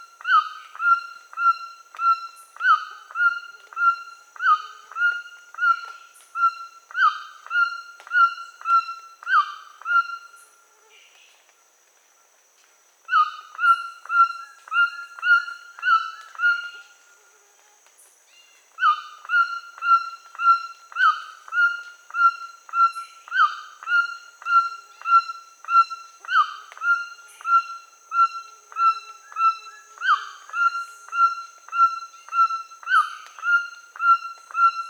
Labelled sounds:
White-throated Toucan (Ramphastos tucanus)
- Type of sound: song